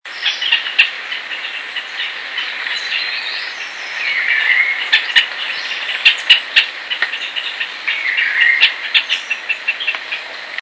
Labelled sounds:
Pinto's Spinetail (Synallaxis infuscata)
- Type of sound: song
- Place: Engenho Opinioso, Amaraji, Pernambuco, Brazil
- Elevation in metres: 550
- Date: 2005-04-16 06:00